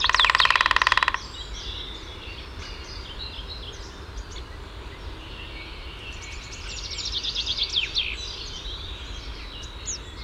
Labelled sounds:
Lesser Spotted Woodpecker (Dryobates minor)
- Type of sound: drumming